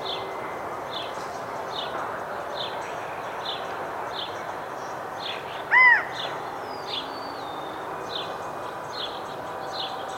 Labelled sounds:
California Quail (Callipepla californica)
- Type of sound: call